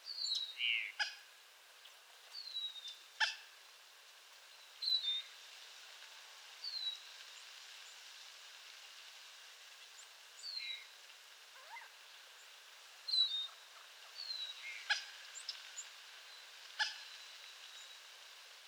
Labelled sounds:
Cooper's Hawk (Accipiter cooperii)
- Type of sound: call